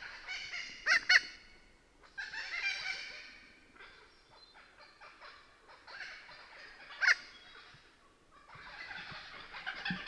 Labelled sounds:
Thick-billed Parrot (Rhynchopsitta pachyrhyncha)
- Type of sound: call